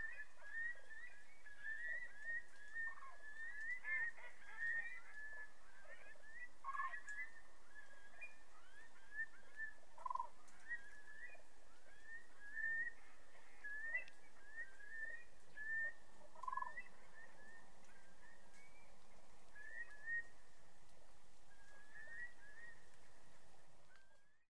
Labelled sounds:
Eurasian Curlew (Numenius arquata)